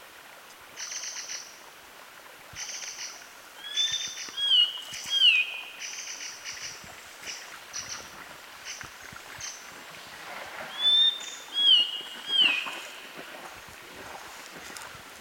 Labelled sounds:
Black-winged Cuckooshrike (Lalage melaschistos)
- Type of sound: song
- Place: Below Bompu Camp, Eaglenest at 1800 meters, India
- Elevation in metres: 1900
- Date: 2017-03-06 12:00
- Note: In tree a few 100m above the camp at 2000m